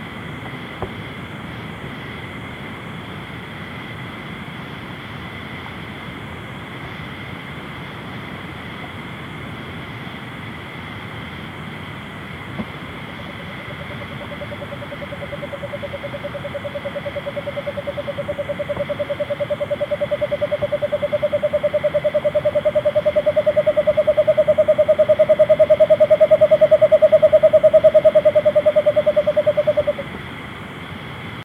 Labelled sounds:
Yungas Screech Owl (Megascops hoyi)
- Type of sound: song